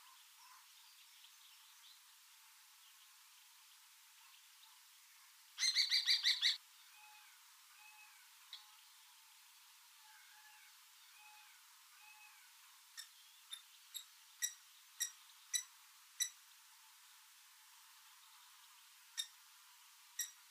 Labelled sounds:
Common Kestrel (Falco tinnunculus)